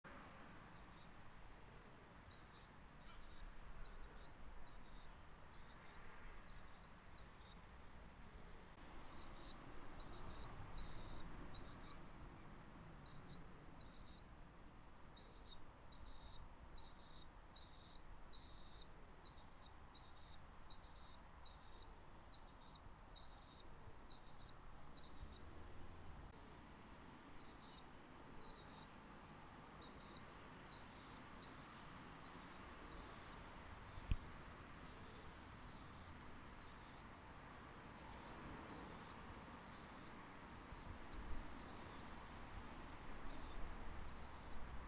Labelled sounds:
Rock Dove (Columba livia)
- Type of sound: begging call
- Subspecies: domestica
- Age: juvenile
- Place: Fiume Entella, Lavagna (GE), Italy
- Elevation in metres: 10
- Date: 2016-12-25 10:30
- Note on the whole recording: Columba livia var.domestica. Chick calling from a hole in a wall. An adult was at the entrance of the hole